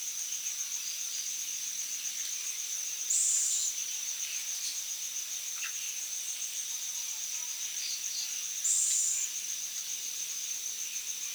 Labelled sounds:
Sunda Scops Owl (Otus lempiji)
- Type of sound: begging call